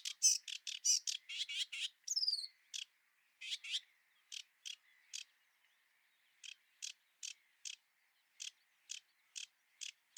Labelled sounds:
Sedge Warbler (Acrocephalus schoenobaenus)
- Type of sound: song